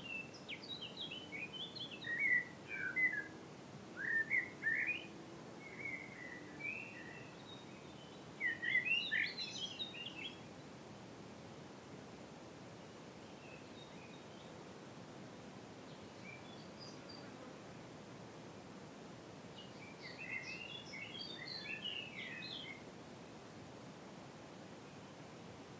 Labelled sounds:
Eurasian Blackcap (Sylvia atricapilla)